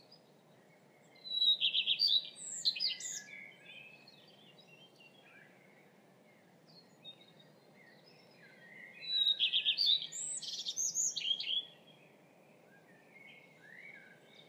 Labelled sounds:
Common Redstart (Phoenicurus phoenicurus)
- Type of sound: song
- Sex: male
- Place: Oder-Spree (near Spreenhagen), Brandenburg, Germany
- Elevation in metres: 40
- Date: 2021-05-09 04:36